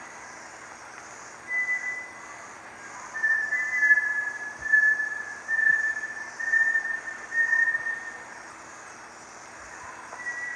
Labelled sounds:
Bartlett's Tinamou (Crypturellus bartletti)